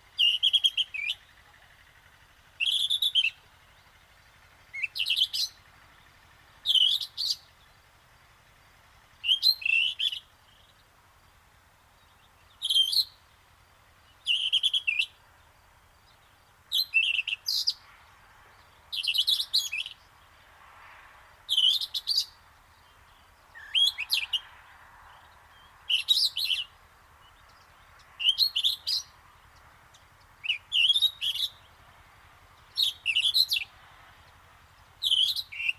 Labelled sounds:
Rufous-tailed Scrub Robin (Cercotrichas galactotes)